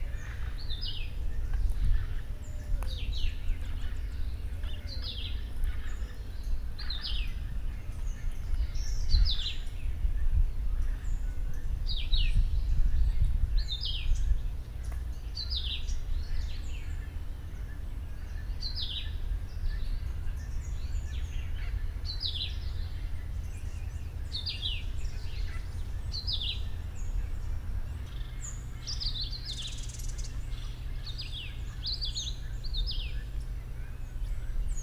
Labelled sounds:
Golden-fronted Greenlet (Pachysylvia aurantiifrons)
- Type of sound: song
- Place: Gamboa, Colon province, Panama
- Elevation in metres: 60
- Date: 2017-03-25 06:53